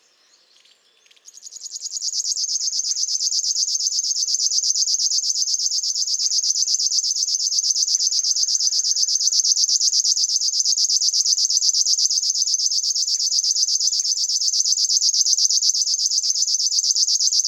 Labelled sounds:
River Warbler (Locustella fluviatilis)
- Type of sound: song